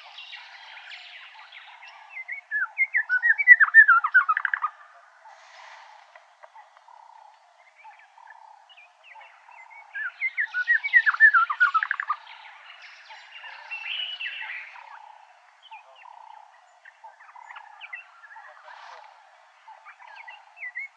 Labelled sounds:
Rockrunner (Achaetops pycnopygius)
- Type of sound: song